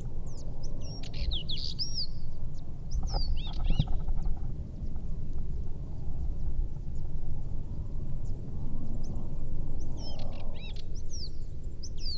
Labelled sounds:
European Stonechat (Saxicola rubicola)
- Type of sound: song